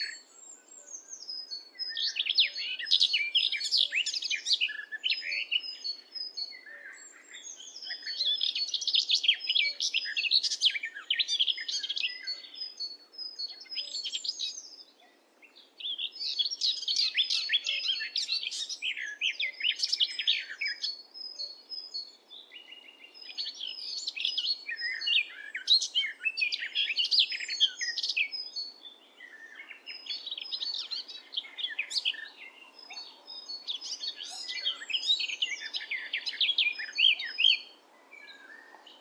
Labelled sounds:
Garden Warbler (Sylvia borin)
- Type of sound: song
- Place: Oder-Spree (near Spreenhagen), Brandenburg, Germany
- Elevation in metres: 40
- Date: 2022-05-18 05:42